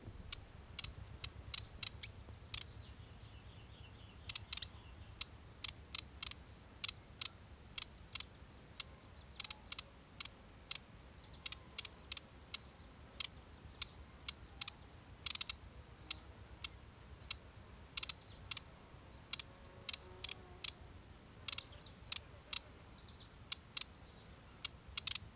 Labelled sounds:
Sedge Warbler (Acrocephalus schoenobaenus)
- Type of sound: alarm call
- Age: adult
- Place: Gmina Krzywiń (near Jerka), Kościan County, Greater Poland Voivodeship, Poland
- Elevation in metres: 70
- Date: 2021-08-10 11:01
- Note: Flooded meadows in small river valley. Recorder ZoomH5 + Sennheiser MKE600. No edit. The same bird as on XC672748